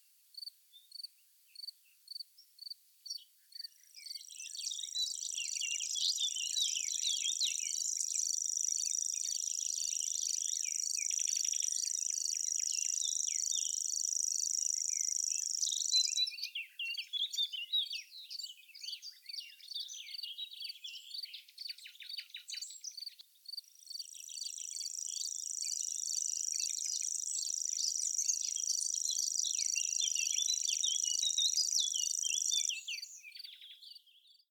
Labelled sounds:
Common Grasshopper Warbler (Locustella naevia)
- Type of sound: song